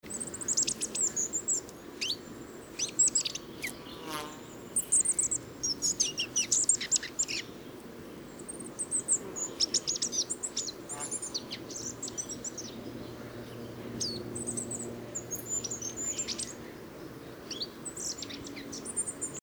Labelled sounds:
Goldcrest (Regulus regulus)
- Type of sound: song
- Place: Starnberg (near Seefeld), Upper Bavaria, Bavaria, Germany
- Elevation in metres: 550
- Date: 2013-09-08 10:00
- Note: subsong